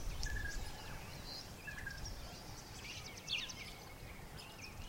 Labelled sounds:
Red-fronted Tinkerbird (Pogoniulus pusillus)
- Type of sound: song
- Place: Rift Valley Resort, Lake Naivasha, Kenya
- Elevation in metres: 2100
- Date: 2014-12-09 08:00